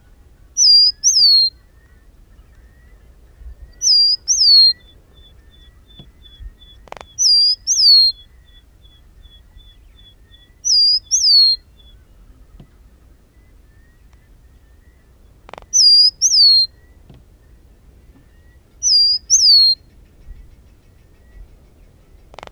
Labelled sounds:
Rufous-naped Lark (Mirafra africana)
- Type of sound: call